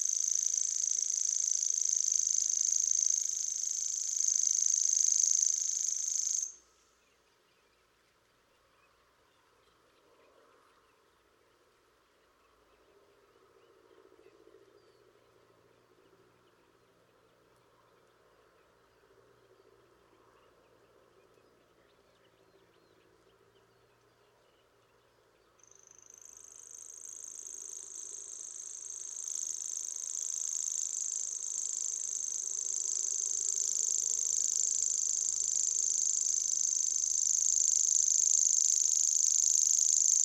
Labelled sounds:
Common Grasshopper Warbler (Locustella naevia)
- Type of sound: song